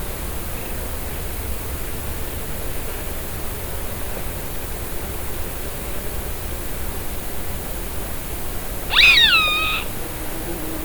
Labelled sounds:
Roadside Hawk (Rupornis magnirostris)
- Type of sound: call